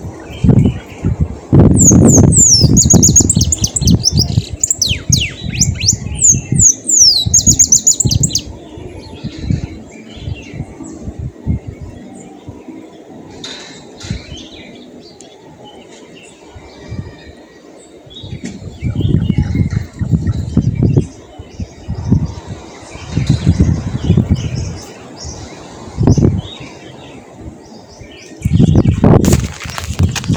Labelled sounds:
Shiny Cowbird (Molothrus bonariensis)